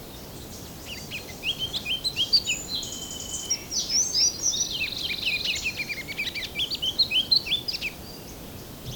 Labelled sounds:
Ruby-crowned Kinglet (Corthylio calendula)
- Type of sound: song
- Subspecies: calendula
- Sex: male
- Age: adult
- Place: Tanque Verde Wash at Wentworth Rd., Tucson, Pima County, Arizona, United States
- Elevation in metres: 800
- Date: 2020-03-07 08:00
- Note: Trimmed and normalized. Riparian cottonwood habitat. RCKIs were singing everywhere, but in among the other species. This short clip was all I could salvage, but even then, the BEWR was stepping on the recording